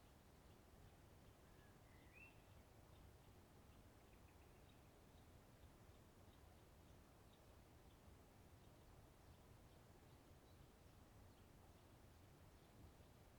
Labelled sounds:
Common Chiffchaff (Phylloscopus collybita)